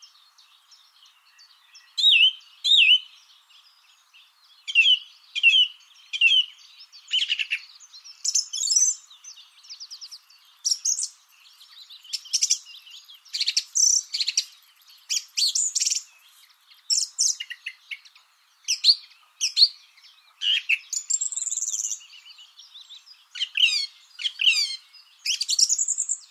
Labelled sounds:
Song Thrush (Turdus philomelos)
- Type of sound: song